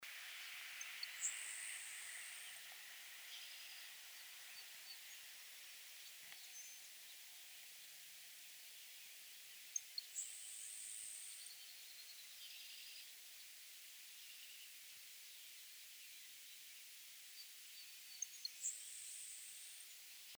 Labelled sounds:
Grasshopper Sparrow (Ammodramus savannarum)
- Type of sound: song
- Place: Clarkston Rd, Oakland County, Michigan, United States
- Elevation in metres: 300
- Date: 2016-06-19 08:00